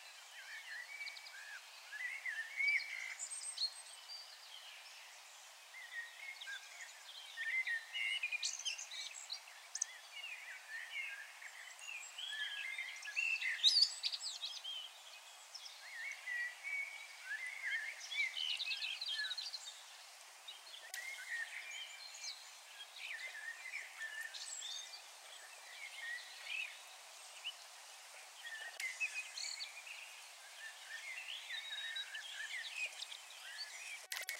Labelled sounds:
Common Blackbird (Turdus merula)
- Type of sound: song